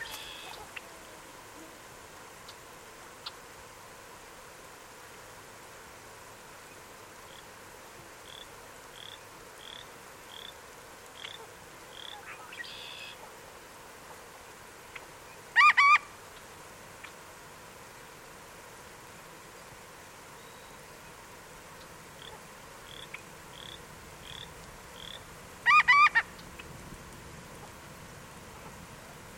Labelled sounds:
Marbled Godwit (Limosa fedoa)
- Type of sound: call